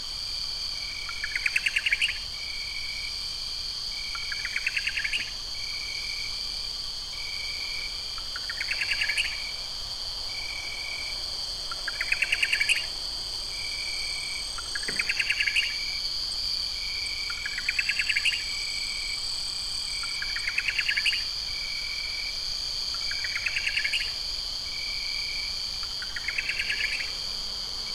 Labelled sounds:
Buff-collared Nightjar (Antrostomus ridgwayi)